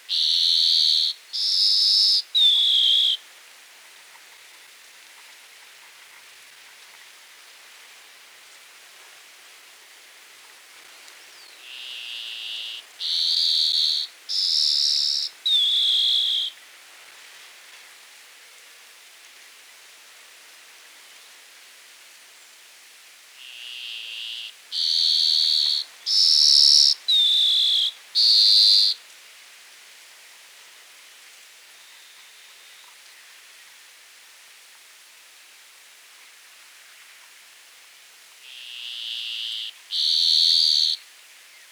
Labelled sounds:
Plain-colored Seedeater (Catamenia inornata)
- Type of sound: song